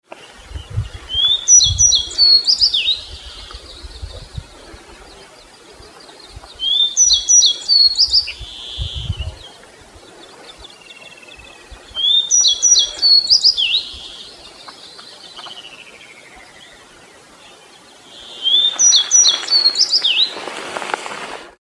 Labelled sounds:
Grey Bunting (Emberiza variabilis)
- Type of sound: song
- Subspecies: musica
- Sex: male
- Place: Ust-Bolsheretsky District, Kamchatka Krai, Russian Federation
- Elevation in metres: 600
- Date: 2019-06-28 11:30
- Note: Same bird as XC489515 and XC489517. Slight variation. Singing from the crown of a tree, but not free from the top. Perhaps about 5m up